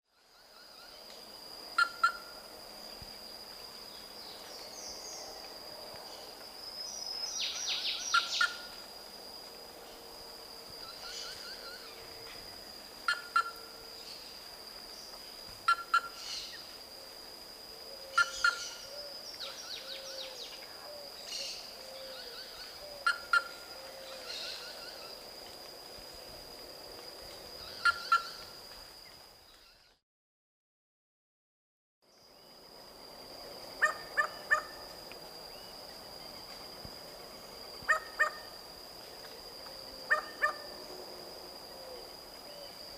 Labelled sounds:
White-naped Jay (Cyanocorax cyanopogon)
- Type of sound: call
- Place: Montividiu, Goiás, Brazil
- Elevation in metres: 850
- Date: 2015-01-27 08:00
- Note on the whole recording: Two different calls